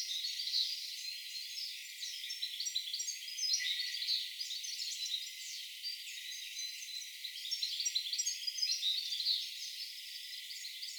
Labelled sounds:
European Goldfinch (Carduelis carduelis)
- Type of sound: song